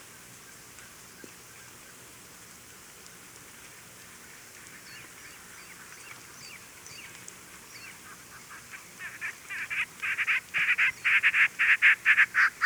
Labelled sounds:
Imperial Snipe (Gallinago imperialis)
- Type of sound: call